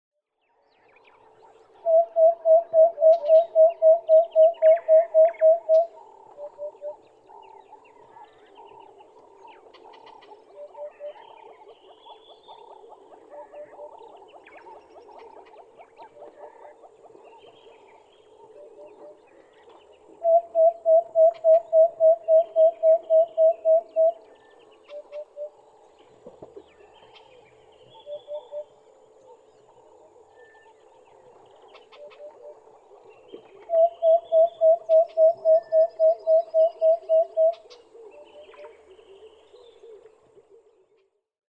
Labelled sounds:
Acacia Pied Barbet (Tricholaema leucomelas)
- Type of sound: song
- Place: Mahango Game reserve, Namibia
- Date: 2016-11-19 9:00